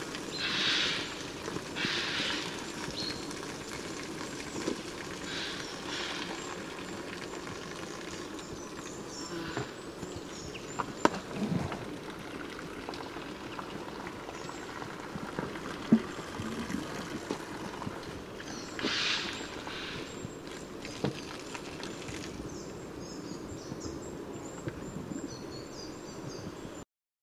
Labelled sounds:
Eurasian Jay (Garrulus glandarius)
- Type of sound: call